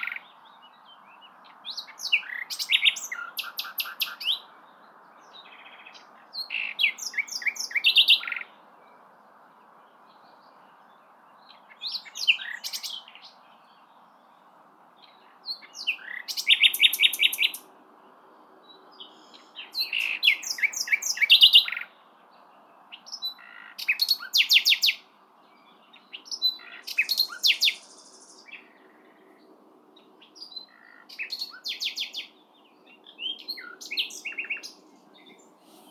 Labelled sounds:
Common Nightingale (Luscinia megarhynchos)